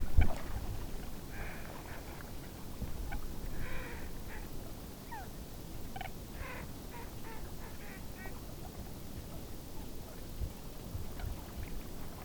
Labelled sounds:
American Coot (Fulica americana)
- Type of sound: call
- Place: Hope Lake, Glacier County, Montana, United States
- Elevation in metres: 1200
- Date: 2016-09-24 18:39